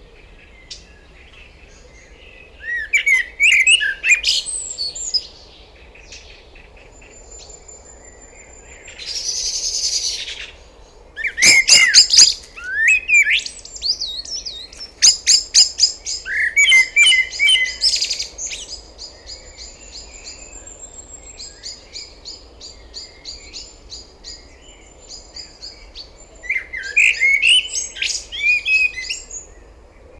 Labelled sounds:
Common Blackbird (Turdus merula)
- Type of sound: song